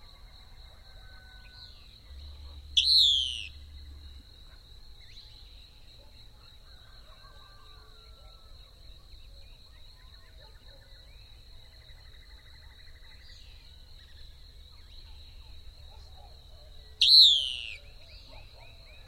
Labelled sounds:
Thick-billed Kingbird (Tyrannus crassirostris)
- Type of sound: song